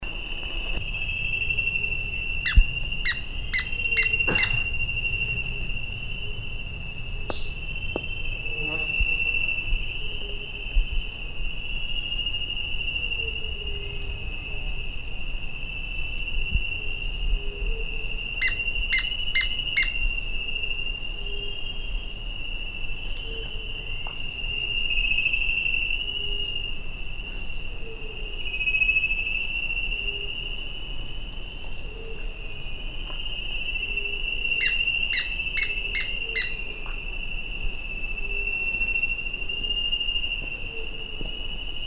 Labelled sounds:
Black-throated Tody-Tyrant (Hemitriccus granadensis)
- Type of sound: call
- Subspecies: lehmanni
- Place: RNA El Dorado, Sierra de Santa Marta, Magdalena, Colombia
- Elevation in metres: 2075
- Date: 2007-06-24 09:28
- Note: calls while foraging